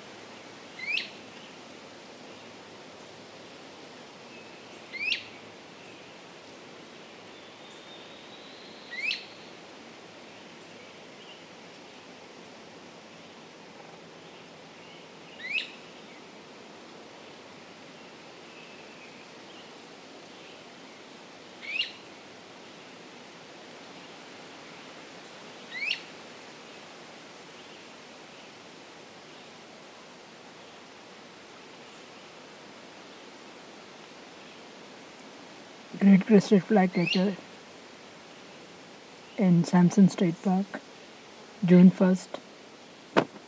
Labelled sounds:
Great Crested Flycatcher (Myiarchus crinitus)
- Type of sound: call